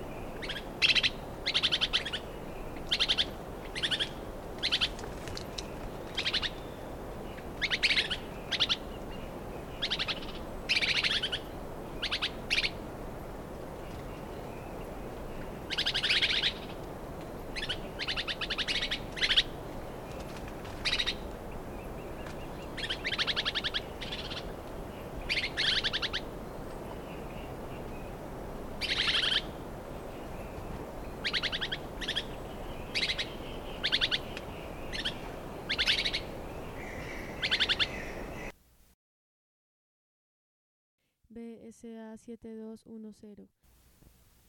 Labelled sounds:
Western Fire-eye (Pyriglena maura)